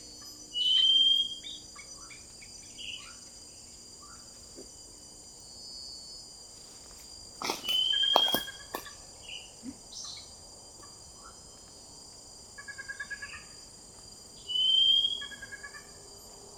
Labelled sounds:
Hairy-backed Bulbul (Tricholestes criniger)
- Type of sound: song
- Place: Kota Tinggi, Johor, Malaysia
- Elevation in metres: 10
- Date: 2022-05-29 10:58